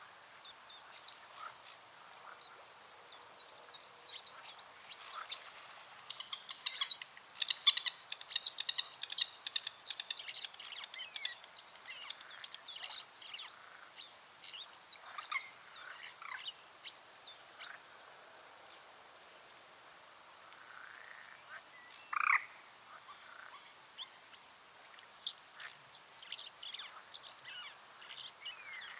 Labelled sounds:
Western Yellow Wagtail (Motacilla flava)
- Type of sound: call, subsong
- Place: Sentina Natural Regional Reserve, San Benedetto del Tronto, AP, Italy
- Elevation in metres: 0
- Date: 2017-03-25 11:30